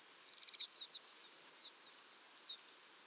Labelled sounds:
Lapland Longspur (Calcarius lapponicus)
- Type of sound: flight call
- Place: Vicq-sur-Mer, Manche, Normandie, France
- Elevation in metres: 0
- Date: 2020-10-23 17:00